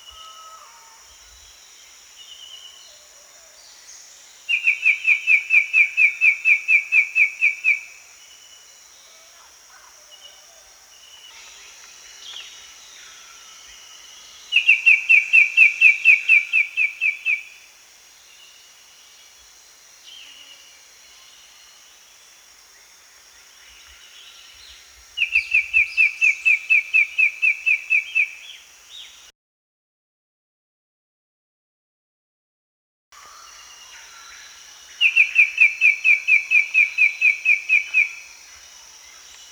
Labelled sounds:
Black-headed Antbird (Percnostola rufifrons)
- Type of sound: song